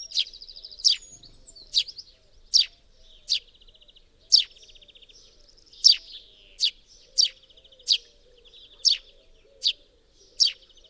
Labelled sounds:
Eurasian Tree Sparrow (Passer montanus)
- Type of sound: call